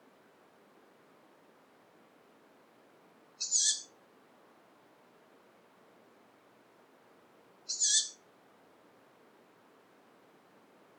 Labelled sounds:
Tawny Owl (Strix aluco)
- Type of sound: begging call